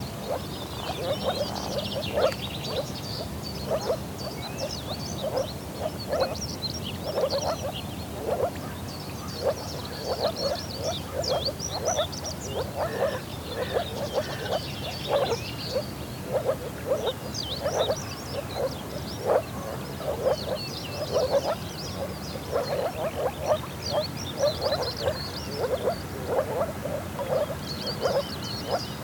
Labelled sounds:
Moor Frog (Rana arvalis)
- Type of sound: advertisement call
- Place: Pluisven (near Kalmthout), Antwerpen, Vlaams Gewest, Belgium
- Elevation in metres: 20
- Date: 2022-03-14 09:00